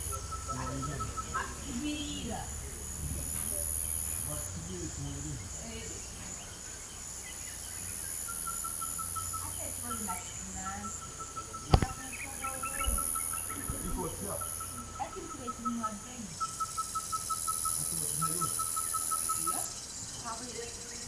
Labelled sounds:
Yellow-throated Tinkerbird (Pogoniulus subsulphureus)
- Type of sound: song
- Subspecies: flavimentum
- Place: Semuliki Forest NP, Uganda
- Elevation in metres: 700
- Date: 2023-07-03 16:00